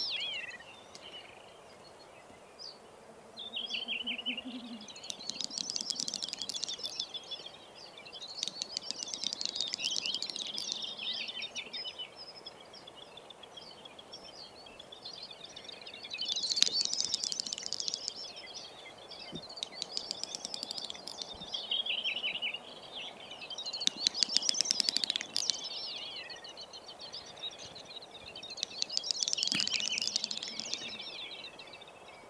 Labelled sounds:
Great Snipe (Gallinago media)
- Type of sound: lekking display mail